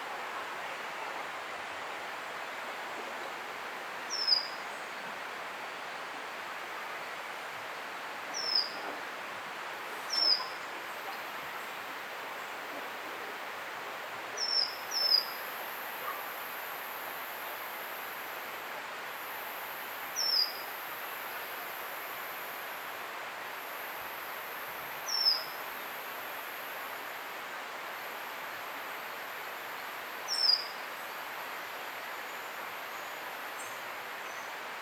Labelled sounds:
Orange-bellied Euphonia (Euphonia xanthogaster)
- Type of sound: song